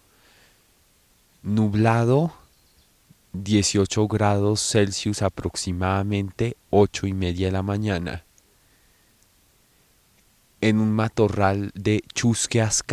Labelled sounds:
Black-crested Warbler (Myiothlypis nigrocristata)
- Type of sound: song